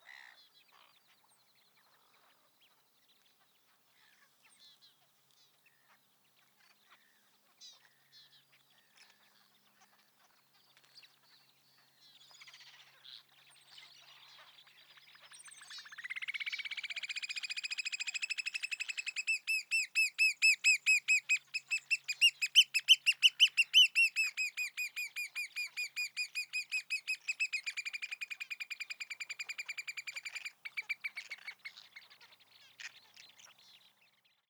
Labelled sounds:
Pied Oystercatcher (Haematopus longirostris)
- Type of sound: call